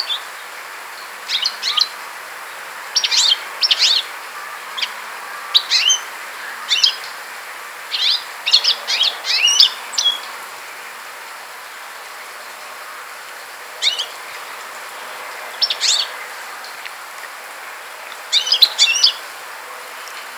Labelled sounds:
European Goldfinch (Carduelis carduelis)